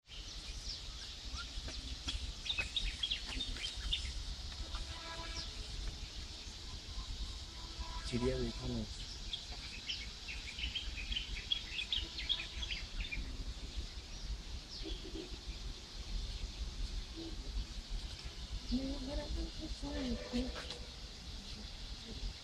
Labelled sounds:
Yellow-throated Bulbul (Pycnonotus xantholaemus)
- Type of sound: call, song
- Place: Balaji Enclave (near Tirupati), Chittoor, Andhra Pradesh, India
- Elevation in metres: 180
- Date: 2017-08-15 07:00
- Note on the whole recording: total 2 individuals seen